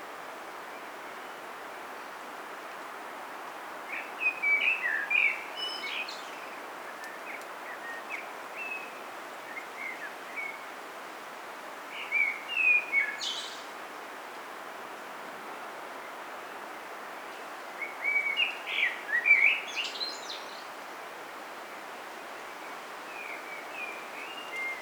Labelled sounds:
Common Blackbird (Turdus merula)
- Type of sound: song